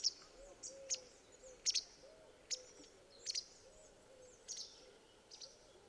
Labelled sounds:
White Wagtail (Motacilla alba)
- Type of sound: flight call
- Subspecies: alba
- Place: Belgentier, Var, Provence-Alpes-Côte d'Azur, France
- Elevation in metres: 170
- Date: 2017-10-25 17:00